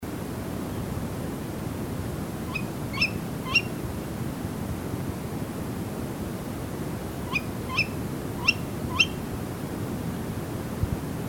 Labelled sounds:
Tawny Owl (Strix aluco)
- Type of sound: call
- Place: Gulstav Mose, Denmark
- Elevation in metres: 3
- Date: 1989-10-01
- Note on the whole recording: Tape ref. A_29-42